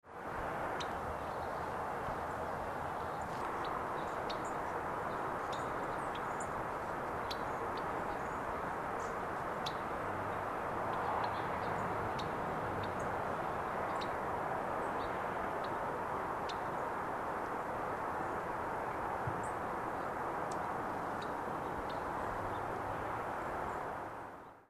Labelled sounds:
Purple Finch (Haemorhous purpureus)
- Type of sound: call
- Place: Sidney, Capital, British Columbia, Canada
- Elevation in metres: 10
- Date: 2013-11-28 09:00